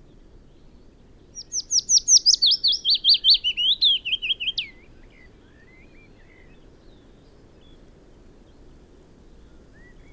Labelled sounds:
Willow Warbler (Phylloscopus trochilus)
- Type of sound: song